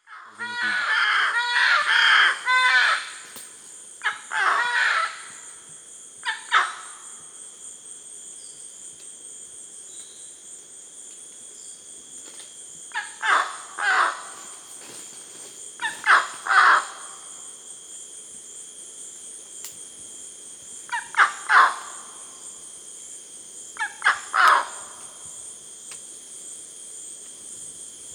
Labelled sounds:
Red-throated Caracara (Ibycter americanus)
- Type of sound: song
- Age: adult
- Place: Machadinho d'Oeste, Rondônia, Brazil
- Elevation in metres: 120
- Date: 2023-09-23 08:30